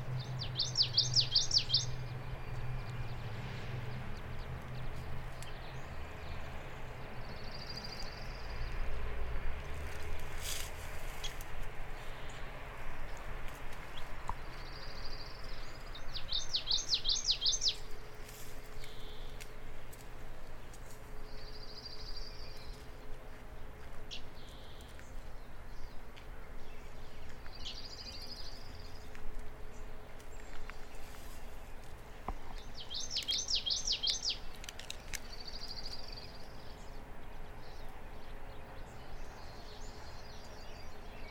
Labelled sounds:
Common Yellowthroat (Geothlypis trichas)
- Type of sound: song